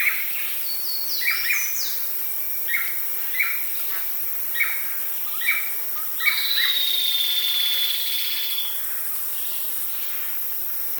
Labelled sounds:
Rufous-breasted Leaftosser (Sclerurus scansor)
- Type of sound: song